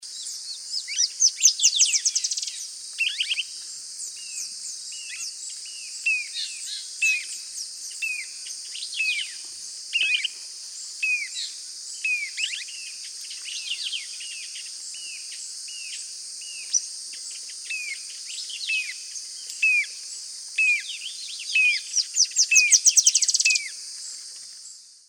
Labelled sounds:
Sclater's Antwren (Myrmotherula sclateri)
- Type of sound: song
- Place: 10km southeast of Borba, AM, Brazil
- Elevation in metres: 40
- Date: 2004-08-14 16:39
- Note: Terra firme forest. Same pair vocalising as in XC235623